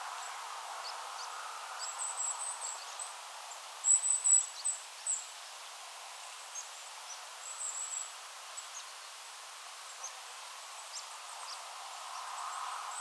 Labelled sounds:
Goldcrest (Regulus regulus)